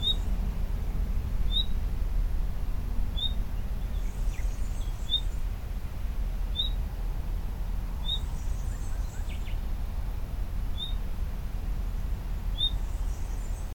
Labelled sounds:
Common Nightingale (Luscinia megarhynchos)
- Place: Alt Penedès (near Sant Sebastià dels Gorgs), Barcelona, Catalonia, Spain
- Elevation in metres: 200
- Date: 2022-06-18 08:00
- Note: This recording was not modified significantly. The bird was situated in a reedbed